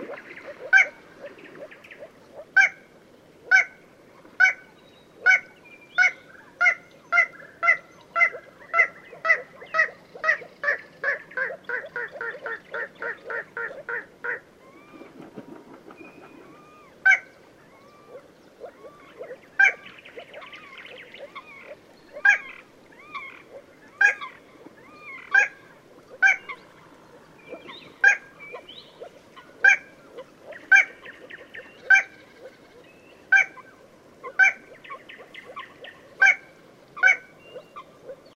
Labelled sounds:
Little Crake (Zapornia parva)
- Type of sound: song